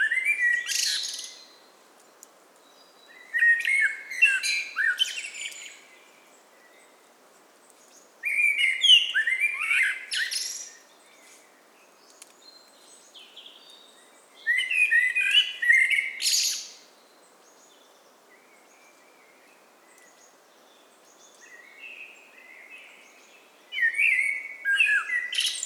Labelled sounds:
Common Blackbird (Turdus merula)
- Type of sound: song